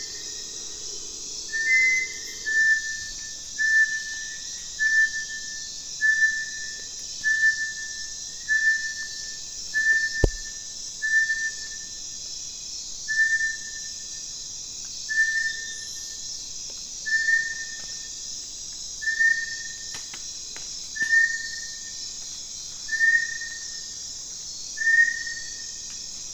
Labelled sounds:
Bartlett's Tinamou (Crypturellus bartletti)
- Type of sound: song
- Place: Manu Wildlife Centre, Madre de Dios, Peru
- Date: 2006-06-08 22:15
- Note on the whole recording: Habitat: Terra Firme. Weather: Clear, humid. Id-ed by: Voice. Sex of main vocalizer: ?. Number vocalizing: 2